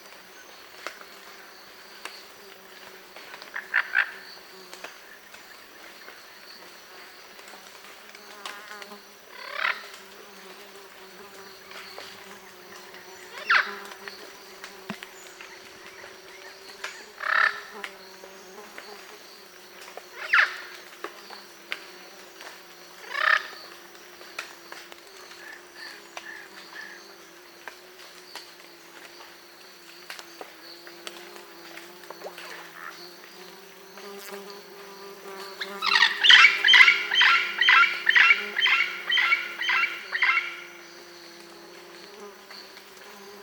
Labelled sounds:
Orange-winged Amazon (Amazona amazonica)